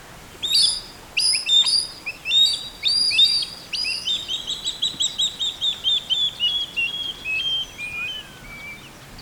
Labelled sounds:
Water Thick-knee (Burhinus vermiculatus)
- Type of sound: call
- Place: Kilombero river (sailing on the river), near Ifakara bridge, Ulanga, Morogoro Region, Tanzania
- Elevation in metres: 245
- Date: 2019-06-29 09:45